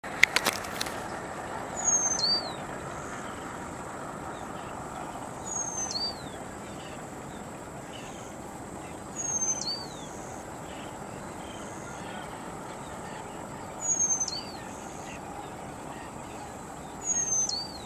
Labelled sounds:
Black-headed Penduline Tit (Remiz macronyx)
- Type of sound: song
- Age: adult
- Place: Mazandaran Province, Iran
- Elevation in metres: -20
- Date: 2019-08-05 18:00